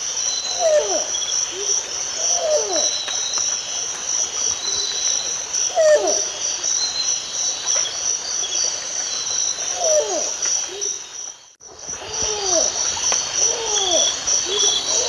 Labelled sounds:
Zigzag Heron (Zebrilus undulatus)